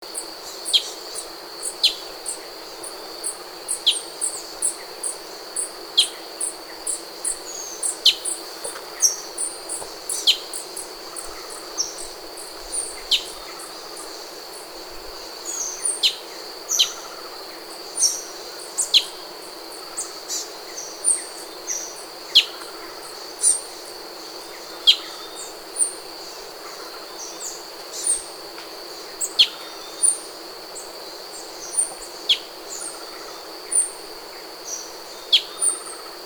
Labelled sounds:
Brazilian Tanager (Ramphocelus bresilia)
- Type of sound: call
- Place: Alcobaça, Bahia, Brazil
- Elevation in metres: 60
- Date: 2017-04-28 07:00
- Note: FCF2088 - Fonoteca Casa da Floresta